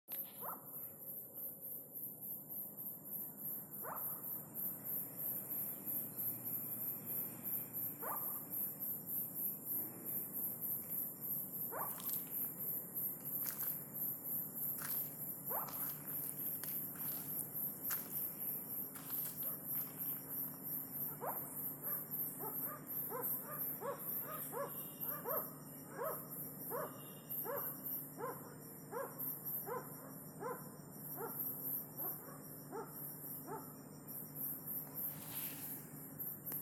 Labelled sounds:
Indian Scops Owl (Otus bakkamoena)
- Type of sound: call
- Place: Tiruchirappalli, Tamil Nadu, India
- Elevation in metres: 90
- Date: 2018-03-28 21:00